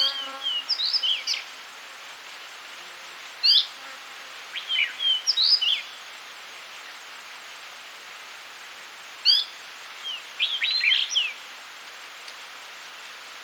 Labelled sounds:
Pied Bush Chat (Saxicola caprata)